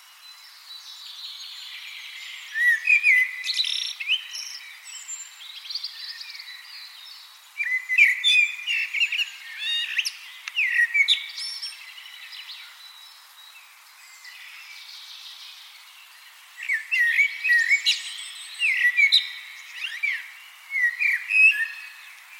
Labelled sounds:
Common Blackbird (Turdus merula)
- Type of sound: song